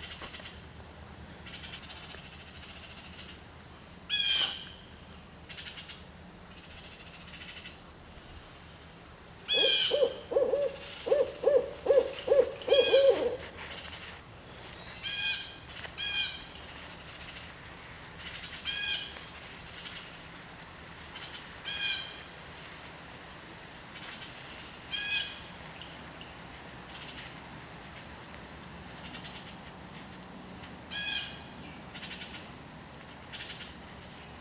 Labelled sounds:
Barred Owl (Strix varia)
- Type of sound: call